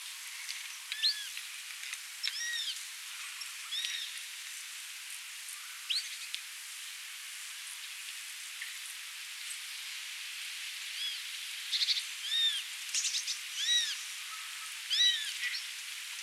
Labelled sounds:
Eurasian Sparrowhawk (Accipiter nisus)
- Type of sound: Call
- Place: Falsterbo bird observatory and ringing station, Sweden
- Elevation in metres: 8
- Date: 2010-08-15 16:04